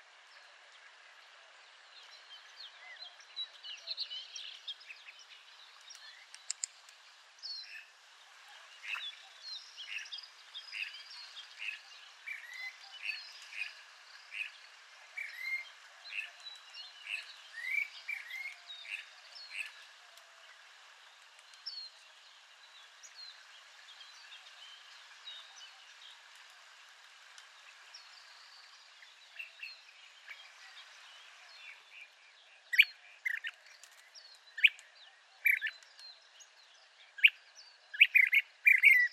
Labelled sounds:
Brown-crested Flycatcher (Myiarchus tyrannulus)
- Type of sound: call